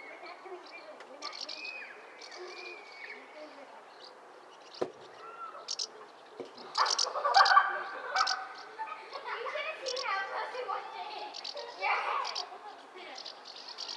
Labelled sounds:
Common House Martin (Delichon urbicum)
- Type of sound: flight call